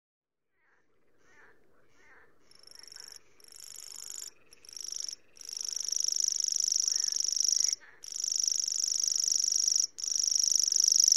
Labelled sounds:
Common Grasshopper Warbler (Locustella naevia)
- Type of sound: song
- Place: Borgfelder Wümmewiesen, Bremen, Germany
- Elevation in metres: 0
- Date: 2017-06-05 22:35
- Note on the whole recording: Same bird asXC377784 Bird singing in high weeds along a trench in moist meadow. Distance to bird probably below 2 m. Bird not seen since it was too dark already. Recording Equipment: Telinga Pro 7 Stereo Dat Mic, Sounddevices 702